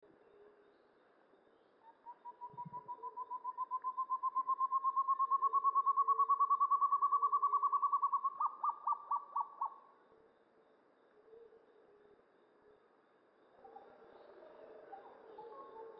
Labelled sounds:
Short-tailed Antthrush (Chamaeza campanisona)
- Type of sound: song
- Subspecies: boliviana
- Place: Refugio Volcanes, Samaipata, Florida, Santa Cruz Department, Bolivia
- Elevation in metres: 1000
- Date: 2021-11-24 06:45